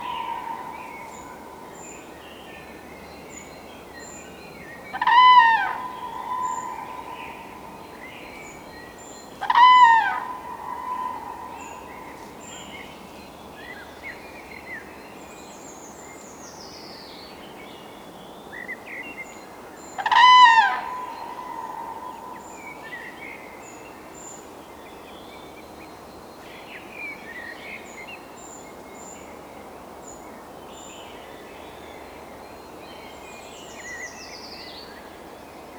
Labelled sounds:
Common Crane (Grus grus)
- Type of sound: call